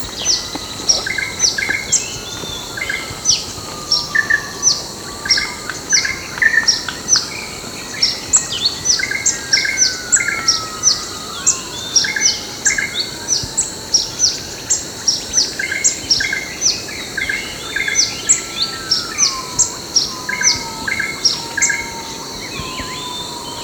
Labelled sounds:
Van Hasselt's Sunbird (Leptocoma brasiliana)
- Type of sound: song
- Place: Cát Tiên National Park, Vietnam
- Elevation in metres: 130
- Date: 2023-03-05 07:13